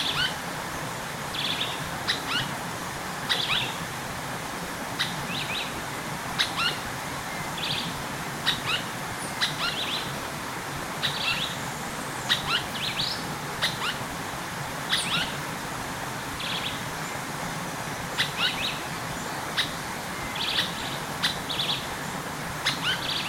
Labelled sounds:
White-eyed Foliage-gleaner (Automolus leucophthalmus)
- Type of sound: call